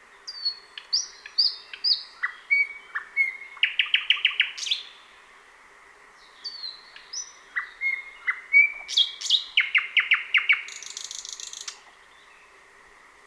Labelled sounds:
Thrush Nightingale (Luscinia luscinia)
- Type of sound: song